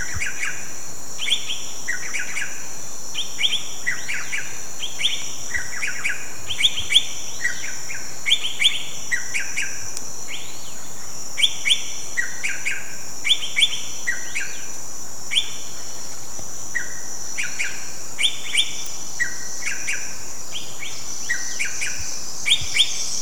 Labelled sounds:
Selva Cacique (Cacicus koepckeae)
- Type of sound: call